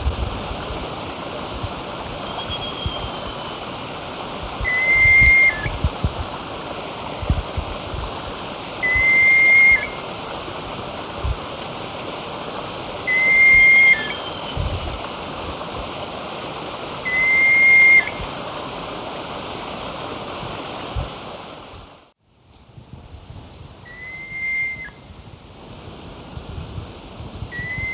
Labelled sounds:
Bicolored Antpitta (Grallaria rufocinerea)
- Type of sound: song